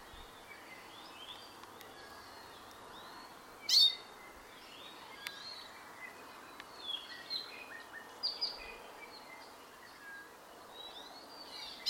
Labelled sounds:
Hawaii Creeper (Loxops mana)
- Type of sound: call